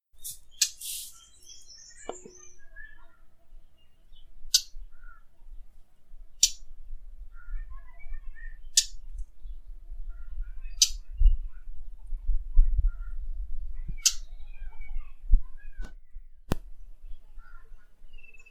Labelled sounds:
Blyth's Reed Warbler (Acrocephalus dumetorum)
- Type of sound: call
- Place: Anaikatti, Coimbatore, Tamil Nadu, India
- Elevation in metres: 600
- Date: 2020-03-18 10:00